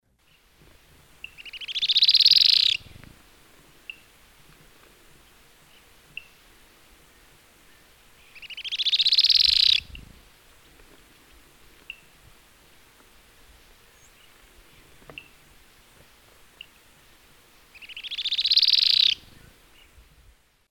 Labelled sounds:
Streak-backed Canastero (Asthenes wyatti)
- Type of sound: song
- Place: Pichincha: 2 km E of Calacalí, Ecuador
- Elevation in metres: 2900